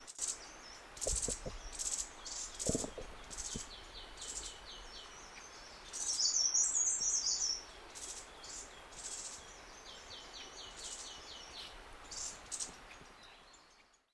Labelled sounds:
Golden-breasted Fulvetta (Lioparus chrysotis)
- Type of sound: call
- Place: Longcangou, Ya'an, Sichuan, China
- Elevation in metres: 2400
- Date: 2015-05-24 11:30
- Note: Pair appearing very close whilst I was peering in track side bushes trying to see a warbler, giving alarm (?) or, more likely, contact calls. Small mixed flock moving through with them